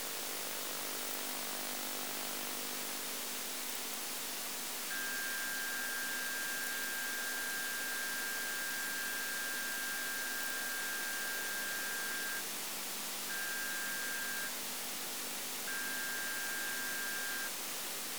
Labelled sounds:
Italian Ornate Bush-cricket (Metaplastes pulchripennis)
- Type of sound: calling song